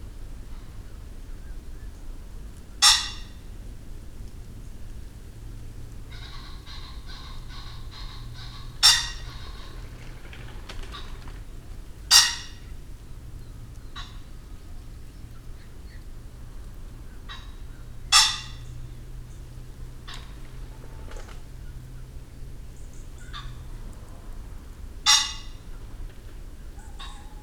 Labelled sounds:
Common Pheasant (Phasianus colchicus)
- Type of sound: call